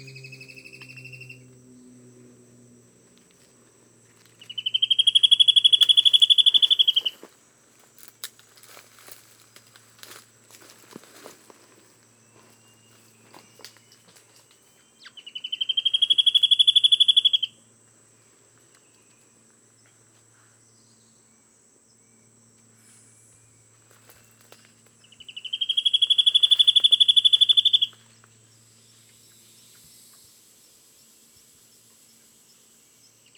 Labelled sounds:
Humaita Antbird (Myrmelastes humaythae)